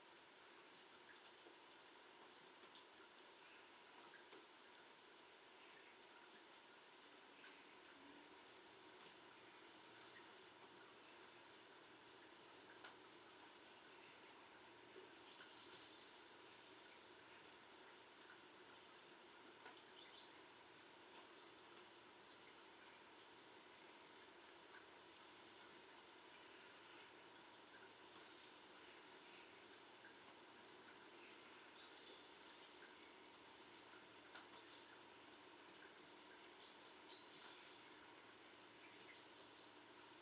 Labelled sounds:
Goldcrest (Regulus regulus)
- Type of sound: call